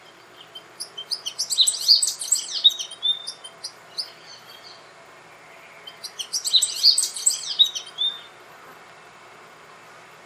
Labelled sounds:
Purple-throated Euphonia (Euphonia chlorotica)
- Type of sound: song
- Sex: male
- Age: adult
- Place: Reserva do Setor Sítio de Recreio Caraíbas-Goiânia, Goiás, Brazil
- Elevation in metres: 750
- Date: 2020-02-22 13:54